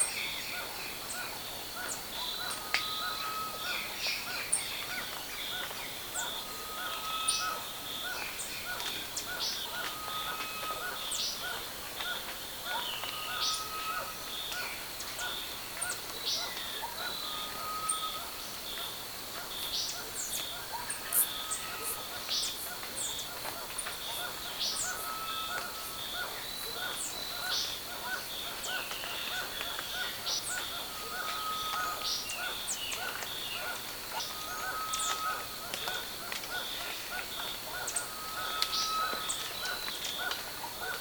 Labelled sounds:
Cauca Guan (Penelope perspicax)
- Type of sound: song
- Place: Bremen-Cuchillas, Vereda Cruces, Filandia, Quindío, Colombia
- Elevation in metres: 1890
- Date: 2008-02-08 06:25
- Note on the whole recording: ID accurancy: 100%. Habitat: Subcanopy of low montane forest. Code: OHM023B_2142 Penelope perspicax. Equipment: Marantz PMD 222 with Sennheiser ME 66, TDK 60 SA-II